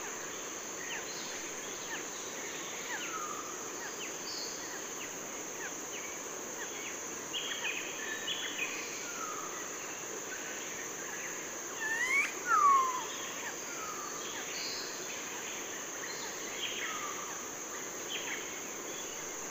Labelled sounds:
Mao (Gymnomyza samoensis)
- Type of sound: song